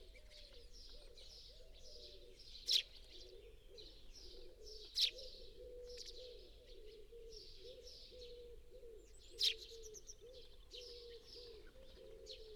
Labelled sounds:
Eurasian Tree Sparrow (Passer montanus)
- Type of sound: call
- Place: Ryedale District (near Helperthorpe), North Yorkshire, England, United Kingdom
- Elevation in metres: 80
- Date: 2015-06-12 04:58